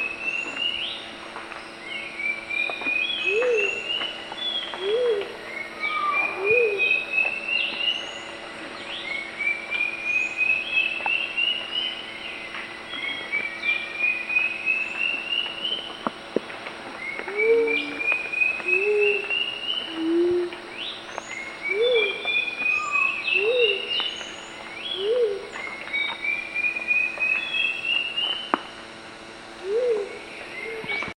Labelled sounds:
Black-faced Coucal (Centropus melanops)
- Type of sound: song